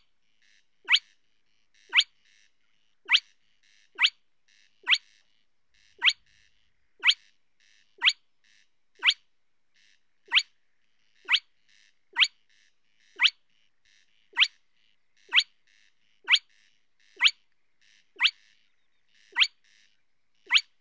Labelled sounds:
Spotted Crake (Porzana porzana)
- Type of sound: song